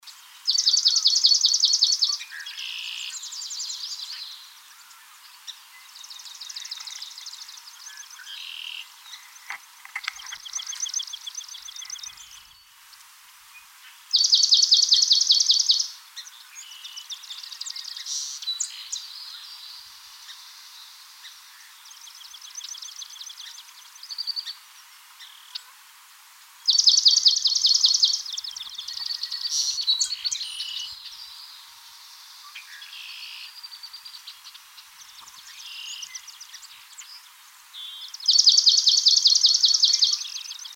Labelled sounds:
Swamp Sparrow (Melospiza georgiana)
- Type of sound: song
- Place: Fraser Township (near Pinconning), Bay County, Michigan, United States
- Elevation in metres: 180
- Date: 2016-05-23 12:00